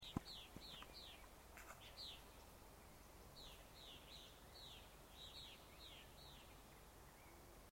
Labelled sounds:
Sinaloa Martin (Progne sinaloae)
- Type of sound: call
- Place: KM211, Durango Highway, Sinaloa, Mexico
- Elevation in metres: 1865
- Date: 2010-05-10